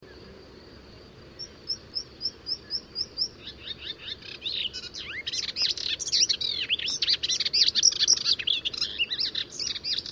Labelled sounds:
Melodious Warbler (Hippolais polyglotta)
- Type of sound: song
- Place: Joyeux, Ain, Auvergne-Rhône-Alpes, France
- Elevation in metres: 280
- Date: 2018-05-26 09:30